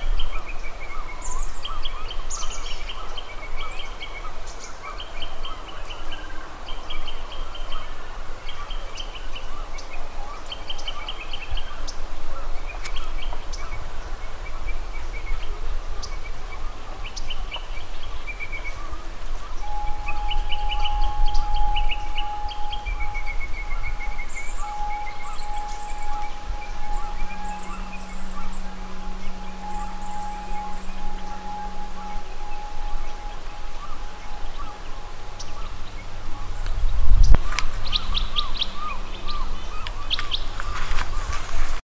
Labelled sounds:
Red Crossbill (Loxia curvirostra)